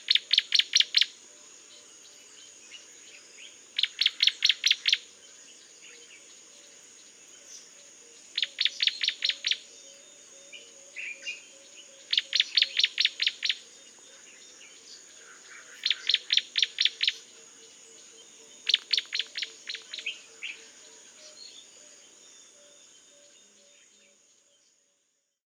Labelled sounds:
Grey-backed Camaroptera (Camaroptera brevicaudata)
- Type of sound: song